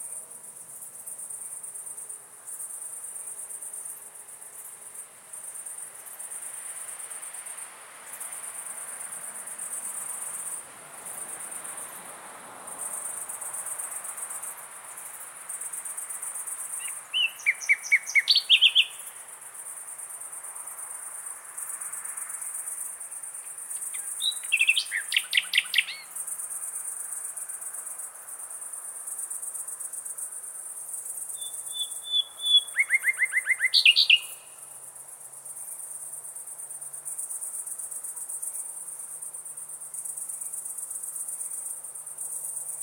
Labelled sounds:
Common Nightingale (Luscinia megarhynchos)
- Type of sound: song